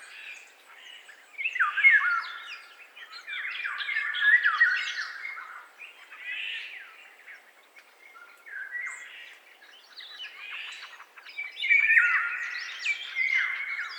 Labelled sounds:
Eurasian Golden Oriole (Oriolus oriolus)